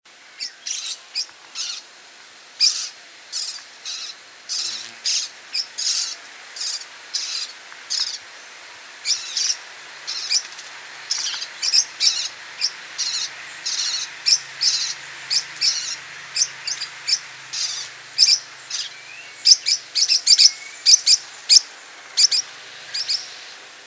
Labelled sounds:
Cobalt-rumped Parrotlet (Forpus xanthopterygius)
- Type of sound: begging call, call, flight call
- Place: Guacuri, Itupeva, São Paulo, Brazil
- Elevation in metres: 800
- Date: 2020-04-04 17:20
- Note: DCB 805-13